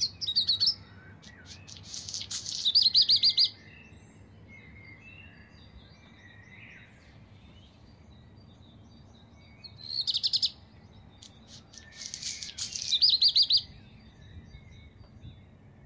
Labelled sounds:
Black Redstart (Phoenicurus ochruros)
- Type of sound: song